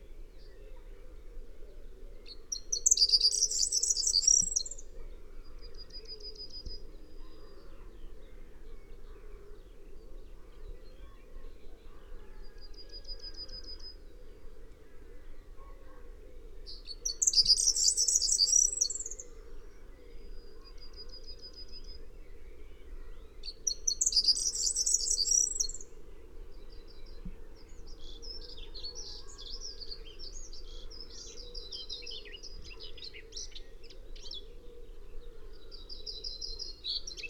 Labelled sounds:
Corn Bunting (Emberiza calandra)
- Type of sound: song